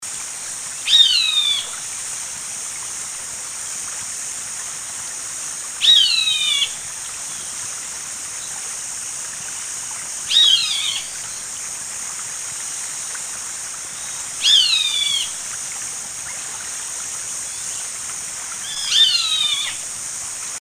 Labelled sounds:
Blackish Rail (Pardirallus nigricans)
- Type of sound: alarm calls?
- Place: Amazonia Lodge, Alto Madre de Dios, Peru
- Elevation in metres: 500
- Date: 2004-08-27
- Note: Very unusual vocalization. Maybe alarm calls?